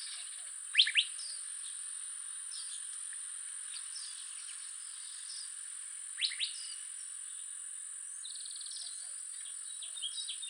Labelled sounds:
Curve-billed Thrasher (Toxostoma curvirostre)
- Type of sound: call